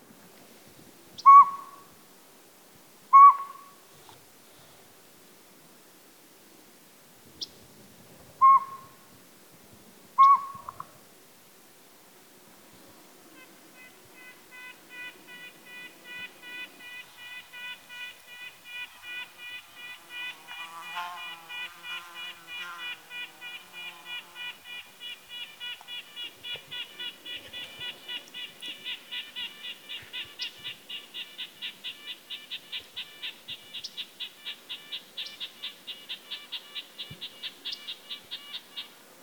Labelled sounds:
Northern Pygmy Owl (Glaucidium californicum)
- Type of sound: call
- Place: Table Rock, Columbia County, Washington, United States
- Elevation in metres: 1000
- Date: 2015-10-01 17:00
- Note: Same bird as XC291047 the first half of the recording is the owl calling, the second half is the red-breasted nuthatches getting agitated because the owl is in their territory